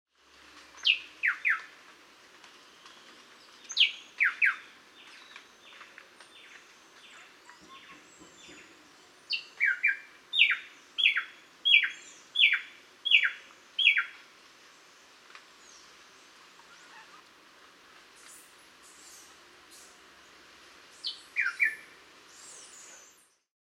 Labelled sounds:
Buff-breasted Wren (Cantorchilus leucotis)
- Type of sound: call, song
- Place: Peperpot, Commewijne, Suriname
- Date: 2007-03-14